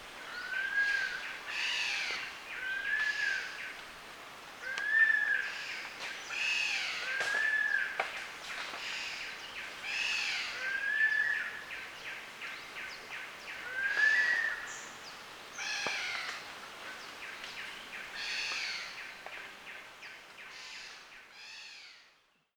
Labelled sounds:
Crested Serpent Eagle (Spilornis cheela)
- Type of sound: call